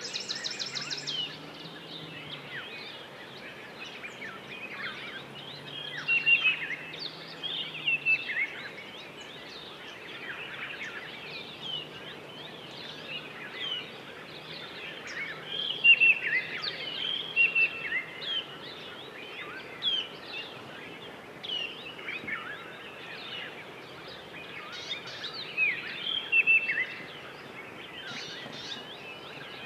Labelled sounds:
White-throated Robin-Chat (Cossypha humeralis)
- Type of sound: song
- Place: Mogalakwena (near Melk River), Waterberg District Municipality, Limpopo, South Africa
- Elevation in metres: 1200
- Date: 2023-09-12 07:30